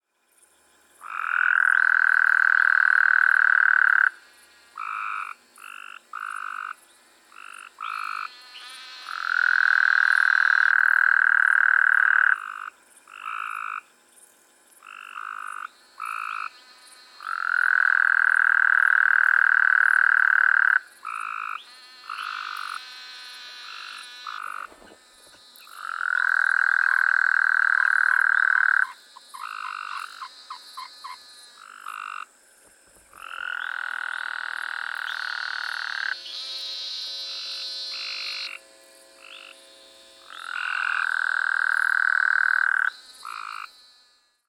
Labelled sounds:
Gulf Coast Toad (Incilius nebulifer)
- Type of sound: advertisement call
- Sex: male
- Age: adult
- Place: Pilgrim, Gonzales County, Texas, United States
- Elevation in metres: 80
- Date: 2013-07-18 23:03
- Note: The loud, long trills is the Incilius. Short, quick rattling trills are Dryophytes chrysoscelis. Nasal "waaah" in background is Gastrophryne olivacea